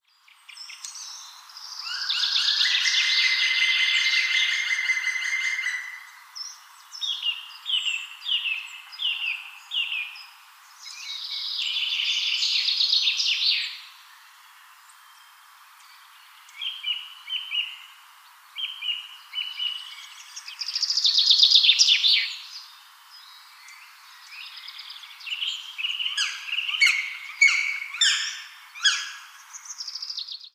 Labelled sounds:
Black Woodpecker (Dryocopus martius)
- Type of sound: call
- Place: Riesewohld, Dithmarschen, Schleswig-Holstein, Germany
- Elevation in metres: 60
- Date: 2010-03-27